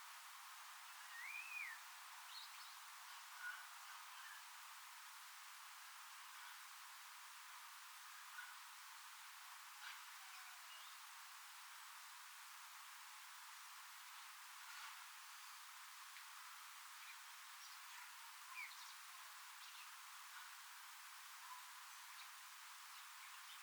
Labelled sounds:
Common Blackbird (Turdus merula)
- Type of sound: song